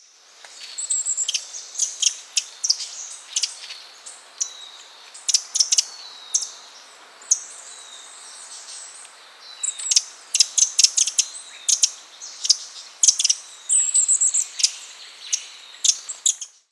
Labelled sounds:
Variegated Fairywren (Malurus lamberti)
- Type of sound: call
- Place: Royal National Park, New South Wales, Australia
- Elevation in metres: 100
- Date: 2011-12-22 07:00